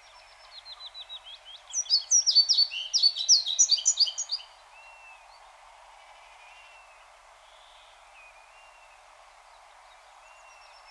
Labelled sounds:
European Pied Flycatcher (Ficedula hypoleuca)